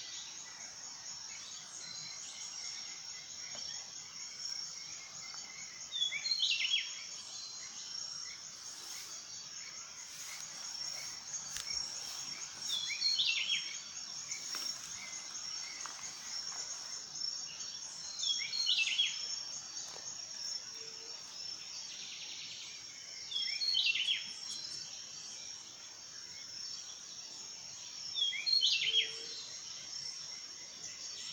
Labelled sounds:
Rufous-breasted Wren (Pheugopedius rutilus)
- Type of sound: song